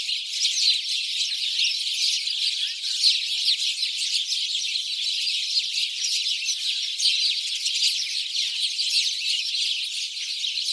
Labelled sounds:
House Sparrow (Passer domesticus)
- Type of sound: song